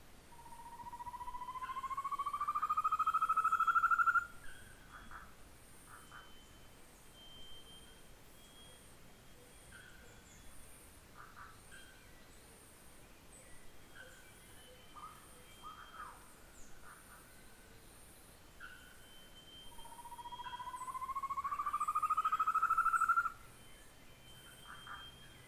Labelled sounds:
Rufous-tailed Antthrush (Chamaeza ruficauda)
- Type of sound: song
- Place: Serra dos Órgãos National Park - RJ, Brazil
- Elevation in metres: 1300
- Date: 2015-11-01 08:30